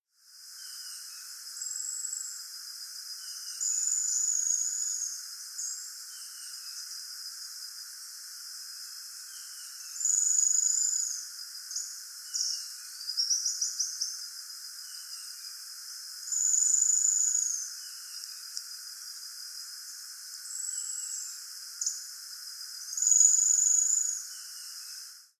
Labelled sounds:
Ocellated Piculet (Picumnus dorbignyanus)
- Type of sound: song, call
- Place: Pozuzo area, Pasco, Peru
- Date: 2008-08-04 09:00
- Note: ID certainty 80%. (Archiv. tape 537 side A track 35 seq. A)